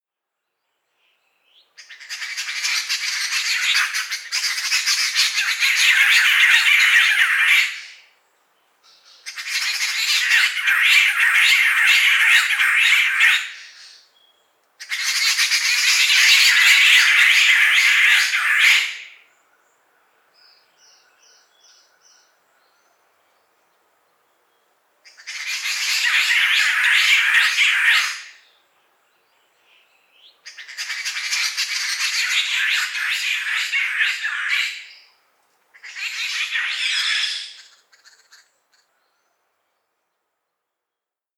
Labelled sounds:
Blackcap Babbler (Turdoides reinwardtii)
- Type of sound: alarm call
- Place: Senegambia Hotel, Serrekunda, The Gambia, Gambia
- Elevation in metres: 0
- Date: 2021-11-21 17:27